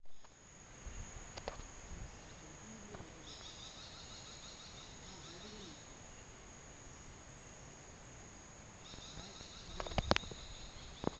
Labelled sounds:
Blue-winged Parakeet (Psittacula columboides)
- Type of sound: call
- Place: Mainapi Waterfalls, Netravali Wildlife Sanctuary, Goa, India
- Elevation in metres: 700
- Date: 2013-09-01 16:30
- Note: Heard on the way to Mainapi waterfalls. Dense Vegetation. Sunny day